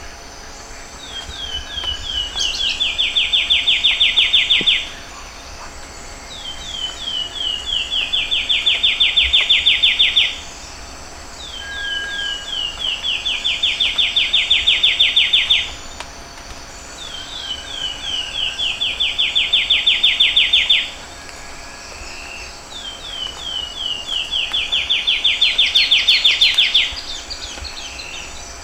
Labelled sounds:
Riverbank Warbler (Myiothlypis rivularis)
- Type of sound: song
- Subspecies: mesoleuca
- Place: Novo Repartimento, Pará, Brazil
- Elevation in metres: 130
- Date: 2018-01-21 08:00